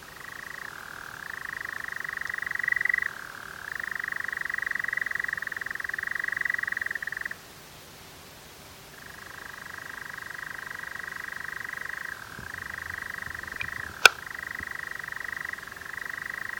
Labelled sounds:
European Nightjar (Caprimulgus europaeus)
- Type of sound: song